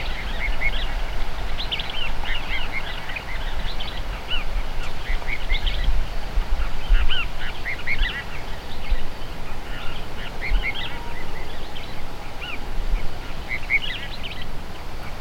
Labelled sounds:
Cassin's Kingbird (Tyrannus vociferans)
- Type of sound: song